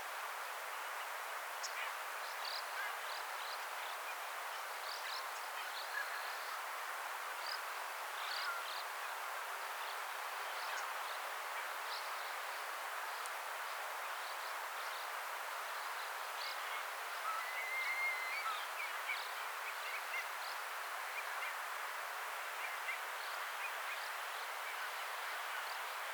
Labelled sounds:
Chilean Swallow (Tachycineta leucopyga)
- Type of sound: call